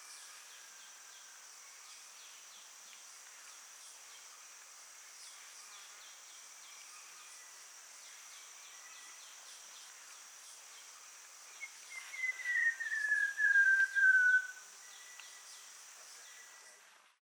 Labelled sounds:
Red-tailed Bristlebill (Bleda syndactylus)
- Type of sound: song